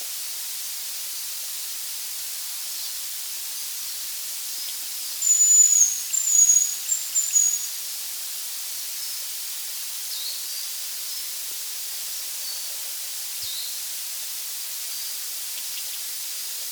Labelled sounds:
Hazel Grouse (Tetrastes bonasia)
- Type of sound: song